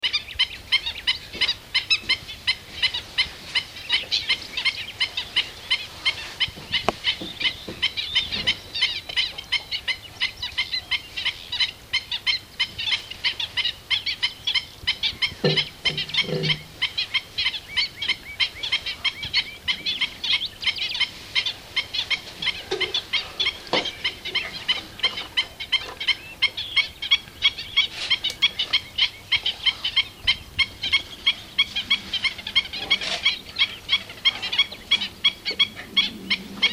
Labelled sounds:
Black-winged Stilt (Himantopus himantopus)
- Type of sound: call
- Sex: female, male
- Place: Le Teich, Gironde, Aquitaine, France
- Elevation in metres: 0
- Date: 2013-05-02 11:30
- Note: Several birds, males and females, foraging around an islet in a delta river and calling at each other. There is a small colony with several nests in this area, and some interactions may occur sometimes. Breeding plumage